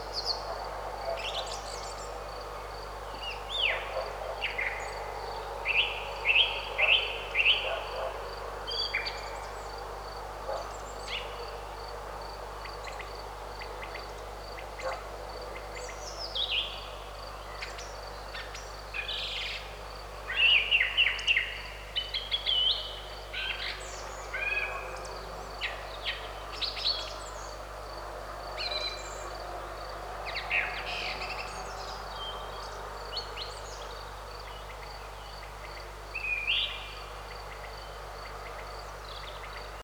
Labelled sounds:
Song Thrush (Turdus philomelos)
- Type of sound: song